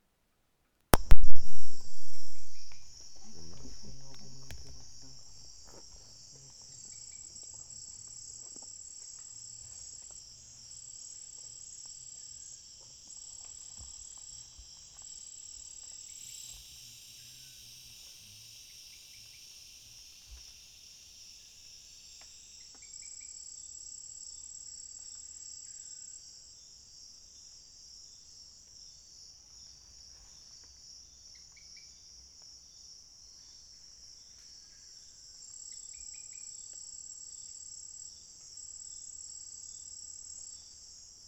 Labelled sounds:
Pelzeln's Tody-Tyrant (Hemitriccus inornatus)
- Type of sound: song
- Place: Brazil
- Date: 2009-04-17